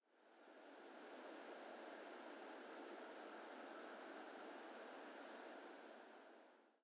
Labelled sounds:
Song Thrush (Turdus philomelos)
- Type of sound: flight call, nocturnal flight call
- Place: Tychy Hetmańska (near Tychy), Tychy, śląskie, Poland
- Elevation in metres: 260
- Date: 2020-10-07 02:52